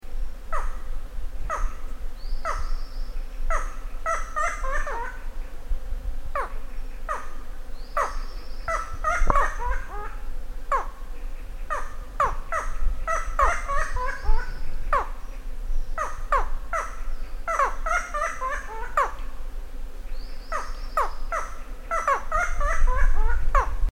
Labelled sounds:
Cryptic Forest Falcon (Micrastur mintoni)
- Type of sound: duet, song
- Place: Fazenda Fartura, Santana do Araguaia, Pará, Brazil
- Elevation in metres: 190
- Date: 2022-05-29 07:19